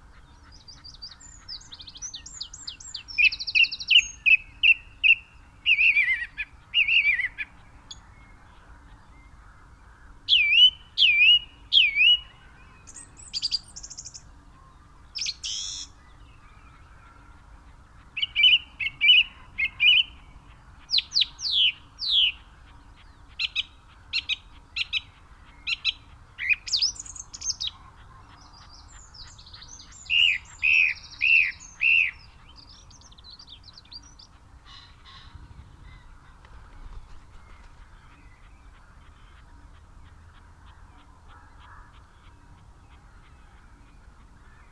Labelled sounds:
Song Thrush (Turdus philomelos)
- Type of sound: song